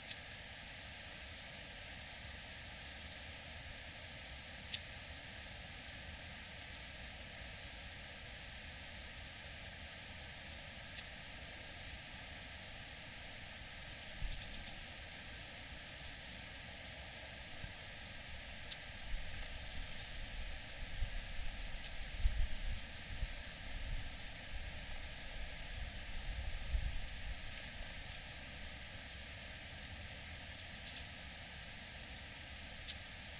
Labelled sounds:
European Robin (Erithacus rubecula)
- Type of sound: call